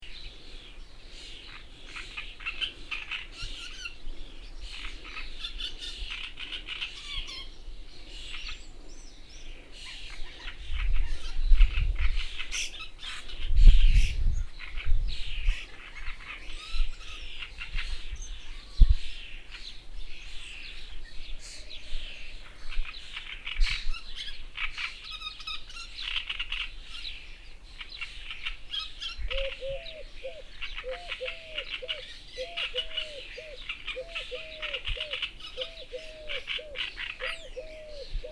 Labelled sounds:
Great Reed Warbler (Acrocephalus arundinaceus)
- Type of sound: song
- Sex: male
- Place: Scalloway, Shetland Islands, Scotland, United Kingdom
- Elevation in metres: 20
- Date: 2020-06-22 05:30
- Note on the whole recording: Song from vagrant in bushes in mature garden; mainly Starlings in background